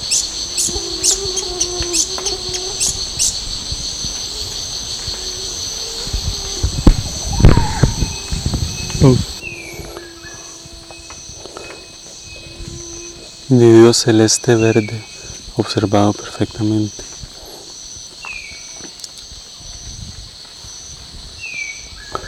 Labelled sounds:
Long-billed Hermit (Phaethornis longirostris)